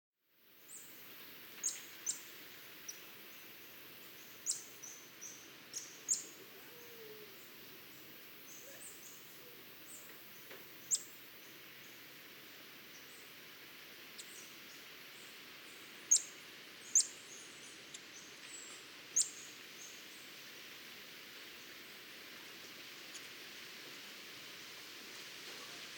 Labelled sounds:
Blue-chested Hummingbird (Polyerata amabilis)
- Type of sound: song
- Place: Panama Rainforest discovery center, Panama
- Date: 2015-02-25 12:00